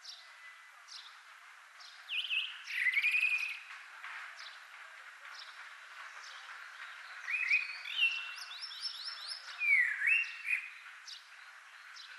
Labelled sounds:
Eurasian Tree Sparrow (Passer montanus)